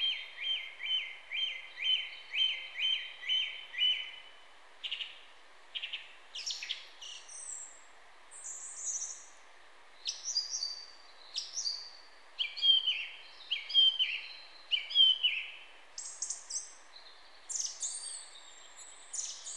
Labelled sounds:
Song Thrush (Turdus philomelos)
- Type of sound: song